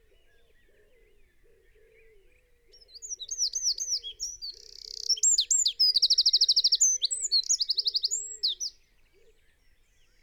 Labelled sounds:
Eurasian Wren (Troglodytes troglodytes)
- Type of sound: song
- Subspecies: troglodytes
- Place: Ryedale District, (near Helperthorpe), North Yorkshire, England, United Kingdom
- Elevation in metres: 80
- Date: 2019-04-11 05:42